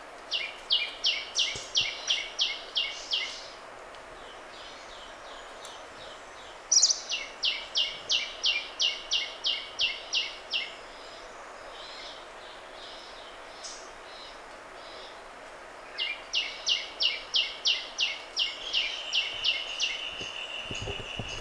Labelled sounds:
Common Tailorbird (Orthotomus sutorius)
- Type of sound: call, song
- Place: Aralam wildlife sanctuary, India
- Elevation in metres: 70
- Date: 2022-11-26 11:00
- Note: 10:46, inside the sanctuary